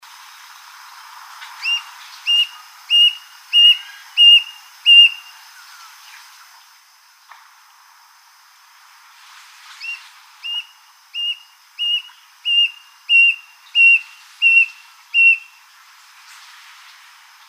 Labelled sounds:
Brush Cuckoo (Cacomantis variolosus)
- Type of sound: song
- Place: Weda, Central Halmahera, North Maluku, Indonesia
- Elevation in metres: 5
- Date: 2016-10-08 06:30